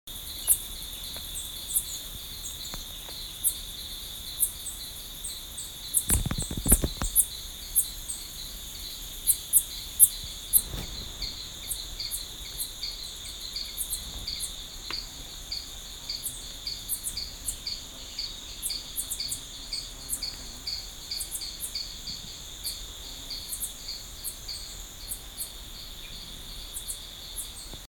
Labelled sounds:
Madagascar Yellowbrow (Crossleyia xanthophrys)
- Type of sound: call
- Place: Vohiparara Section, Ranomafana National Park, Madagascar
- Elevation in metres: 1100
- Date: 2021-01-12 17:15